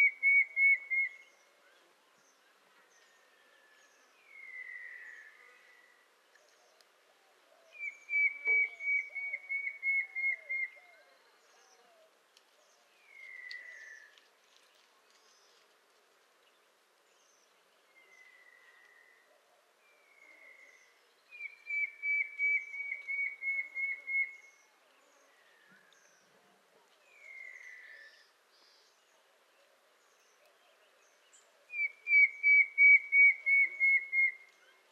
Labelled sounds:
Montezuma Quail (Cyrtonyx montezumae)